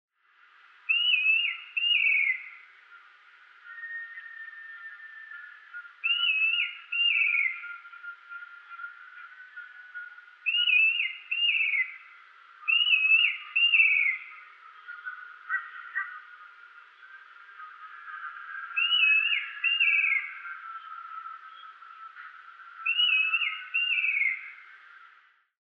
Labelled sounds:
Montane Nightjar (Caprimulgus poliocephalus)
- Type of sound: song
- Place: Goba, Ethiopia
- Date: 2015-12-12 5:30